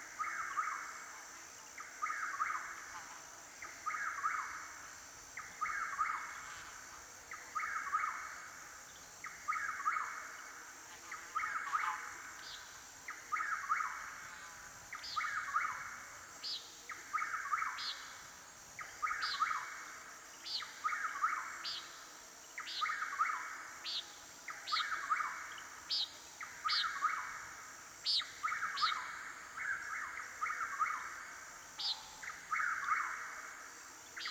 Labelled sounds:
Chuck-will's-widow (Antrostomus carolinensis)
- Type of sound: song